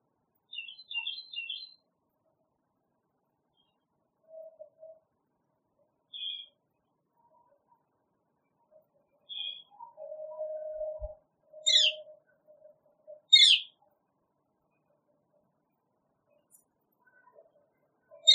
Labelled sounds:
Northern Mockingbird (Mimus polyglottos)
- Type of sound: call